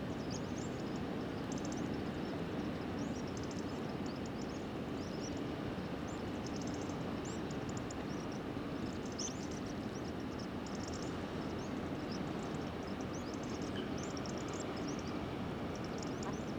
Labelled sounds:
Brant Goose (Branta bernicla)
- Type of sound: call